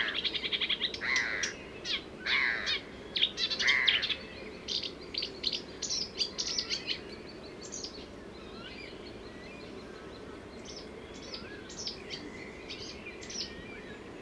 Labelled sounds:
Marsh Warbler (Acrocephalus palustris)
- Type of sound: song